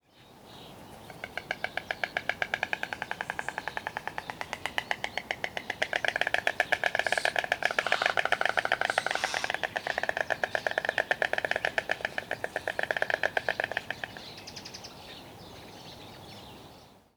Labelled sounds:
White Stork (Ciconia ciconia)
- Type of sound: duet, song
- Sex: female, male
- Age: adult
- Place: Tori, Tori Parish, Pärnu maakond, Estonia
- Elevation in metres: 20
- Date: 2023-06-25 06:30
- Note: Adults bill clapping. Hpf